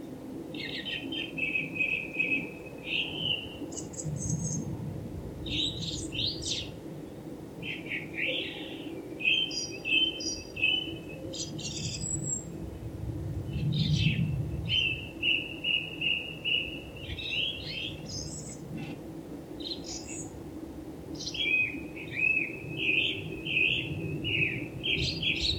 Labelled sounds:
Song Thrush (Turdus philomelos)
- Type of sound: song